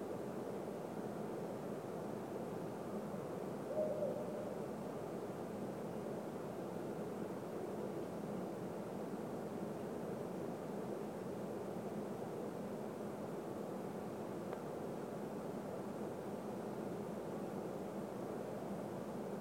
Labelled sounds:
Himalayan Owl (Strix nivicolum)
- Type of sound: song